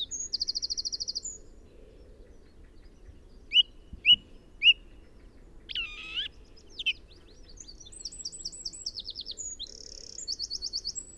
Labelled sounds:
Song Thrush (Turdus philomelos)
- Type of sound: song